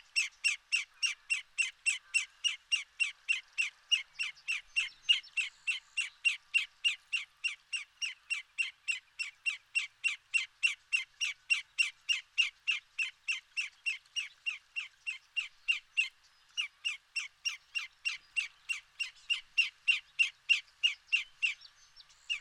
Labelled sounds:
Greater Yellowlegs (Tringa melanoleuca)
- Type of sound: alarm call